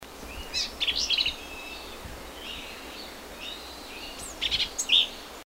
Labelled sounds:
Black-capped Vireo (Vireo atricapilla)
- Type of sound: song
- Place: Kerr Wildlife Management Area, Kerr County, Texas, United States
- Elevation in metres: 650
- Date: 2013-06-28 09:30